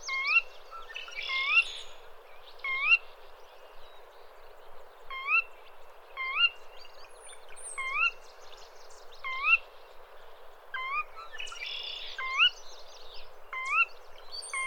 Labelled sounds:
Sora (Porzana carolina)
- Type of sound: call